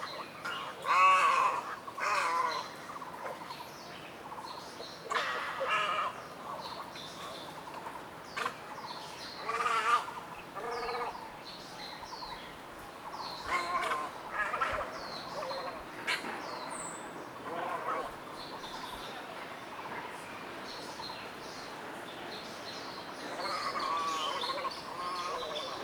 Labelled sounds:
Little Egret (Egretta garzetta)
- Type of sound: call